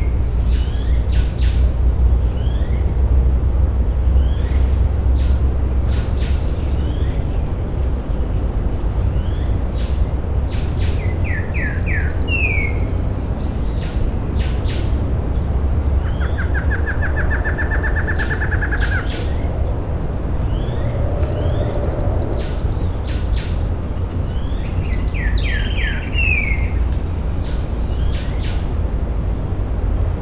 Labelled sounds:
Blue-grey Saltator (Saltator coerulescens)
- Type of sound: song